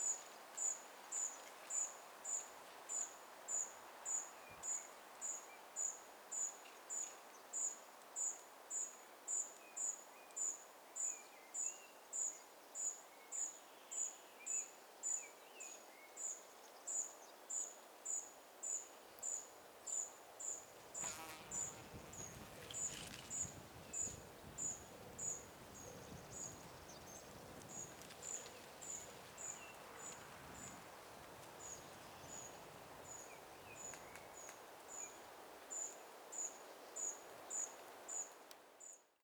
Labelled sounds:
Eurasian Wren (Troglodytes troglodytes)